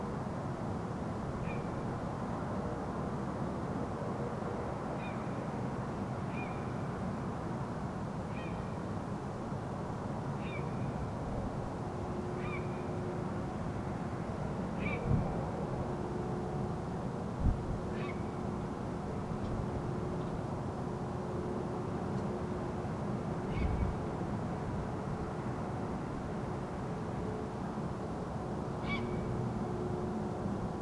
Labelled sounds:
Grey Heron (Ardea cinerea)
- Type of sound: nocturnal flight call
- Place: Marki, powiat wołomiński, mazowieckie, Poland
- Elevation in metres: 80
- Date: 2024-03-16 03:00